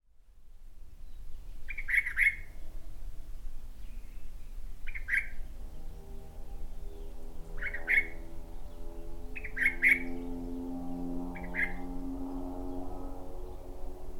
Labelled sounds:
White-spectacled Bulbul (Pycnonotus xanthopygos)
- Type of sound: call
- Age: adult
- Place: Al Soudah Waterfall, Saudi Arabia
- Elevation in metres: 2600
- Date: 2022-04-06 06:00
- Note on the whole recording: Steady dawn calls of one bird, then giving very agitated calls from 0:40 in response to Yemen Thrush appearing in the same bush; thrush first heard at 0:22 and then again more generally from 0:33